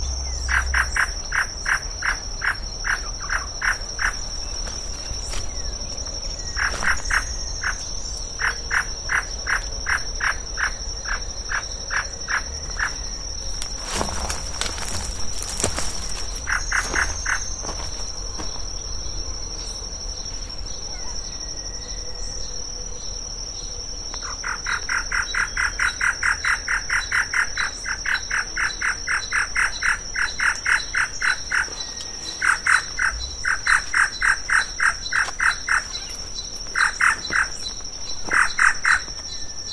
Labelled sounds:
Great Antshrike (Taraba major)
- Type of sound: call
- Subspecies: semifasciatus
- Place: Paragominas, PA, Brazil, Bacia 423
- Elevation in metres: 423
- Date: 2010-11-02 07:34